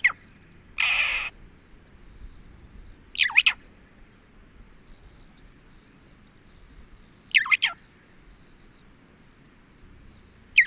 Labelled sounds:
Red-billed Chough (Pyrrhocorax pyrrhocorax)
- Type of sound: call